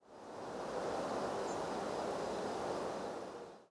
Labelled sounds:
Spotted Flycatcher (Muscicapa striata)
- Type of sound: nocturnal flight call
- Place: Tarnos, Landes, Nouvelle-Aquitaine, France
- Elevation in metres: 40
- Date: 2021-04-26 03:39